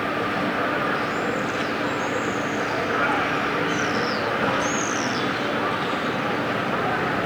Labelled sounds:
Nyanza Swift (Apus niansae)
- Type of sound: flight call
- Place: Chirkos (near Addis Ababa), Addis Ababa, Ethiopia
- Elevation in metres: 2400
- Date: 2023-05-13 06:30